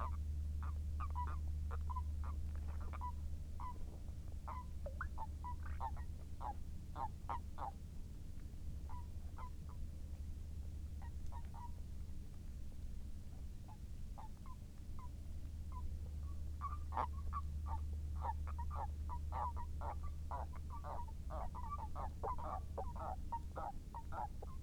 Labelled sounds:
Common Toad (Bufo bufo)
- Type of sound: advertisement call